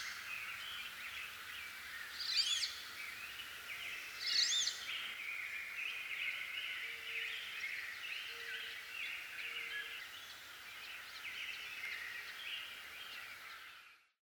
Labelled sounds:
Wood Duck (Aix sponsa)